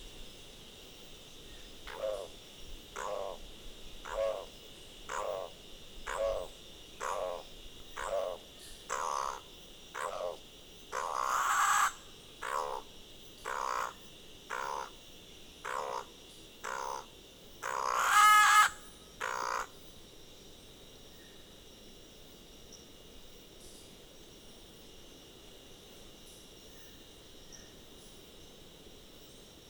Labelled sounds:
Spot-billed Toucanet (Selenidera maculirostris)
- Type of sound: song
- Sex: male
- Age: adult
- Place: Iguaí, Bahia, Brazil
- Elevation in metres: 1000
- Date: 2023-01-29 17:53